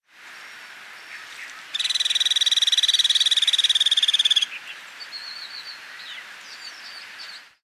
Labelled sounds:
Black-necked Woodpecker (Colaptes atricollis)
- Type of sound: call
- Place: Balsas area, Amazonas, Peru
- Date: 2008-01-08 06:50
- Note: ID certainty 100%. (Archiv. tape 527 side A track 110 seq. A)